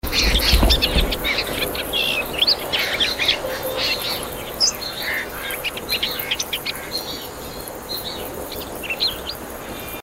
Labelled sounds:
Bluethroat (Luscinia svecica)
- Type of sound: song
- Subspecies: pallidogularis
- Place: Sultanpur Bird Sanctuary, India
- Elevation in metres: 220
- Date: 2012-11-02 12:30